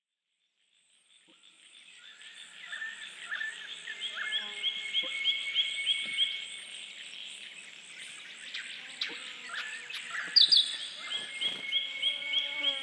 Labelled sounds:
Spotted Quail-thrush (Cinclosoma punctatum)
- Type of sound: call, song
- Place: Dunn's Swamp, Wollemi National Park, New South Wales, Australia
- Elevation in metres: 650
- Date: 2016-10-24 08:30
- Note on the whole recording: Typical loud whistled song with soft very high frequency (7800hz-8800Hz) whistles and trills in response from a second bird